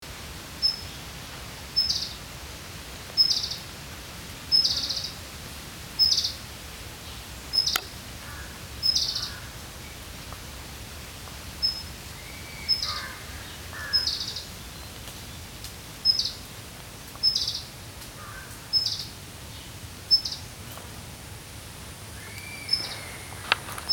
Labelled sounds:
Ultramarine Flycatcher (Ficedula superciliaris)
- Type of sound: call
- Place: Yeoor hills, Thane, Maharashtra, India
- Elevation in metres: 120
- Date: 2013-12-25 10:08